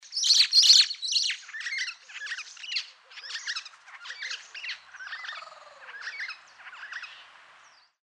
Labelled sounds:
Rüppell's Starling (Lamprotornis purpuroptera)
- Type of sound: call
- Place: Simbo resort, Lake Langano, Ethiopia
- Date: 2015-12-08 17:00